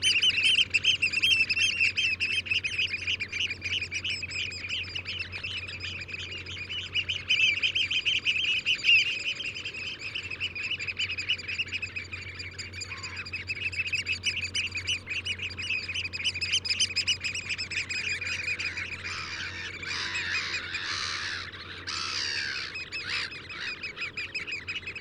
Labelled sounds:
Eurasian Oystercatcher (Haematopus ostralegus)
- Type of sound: call, flight call
- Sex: female, male
- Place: Fareham District (near Warsash), Hampshire, England, United Kingdom
- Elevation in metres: 0
- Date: 2014-03-31 07:35
- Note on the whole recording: Oystercatcher soundscape ... small colony ... high pass filter used ... parabolic ... background noise